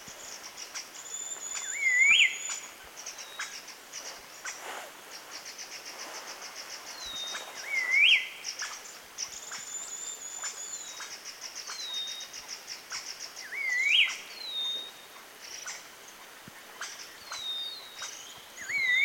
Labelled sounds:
Chestnut-crowned Laughingthrush (Trochalopteron erythrocephalum)
- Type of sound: song